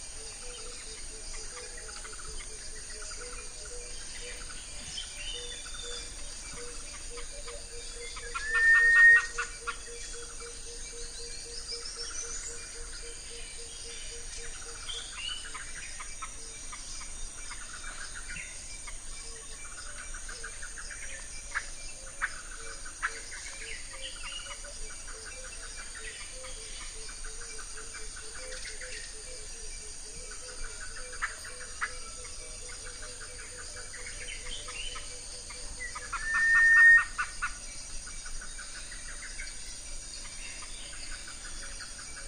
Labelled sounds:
Brown Illadopsis (Illadopsis fulvescens)
- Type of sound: song